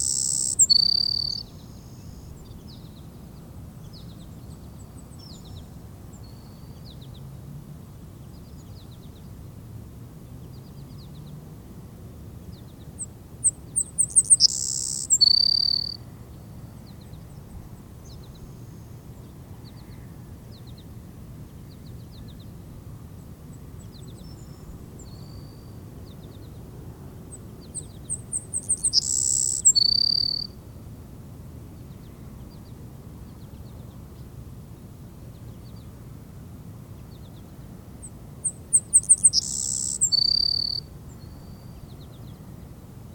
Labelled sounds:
Savannah Sparrow (Passerculus sandwichensis)
- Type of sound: song